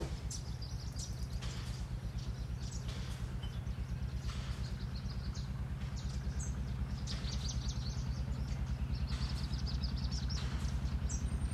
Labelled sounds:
Tickell's Leaf Warbler (Phylloscopus affinis)
- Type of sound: call, song
- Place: Shaxi Ancient Town, Dali, Yunnan, China
- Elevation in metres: 2100
- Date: 2022-04-24 10:09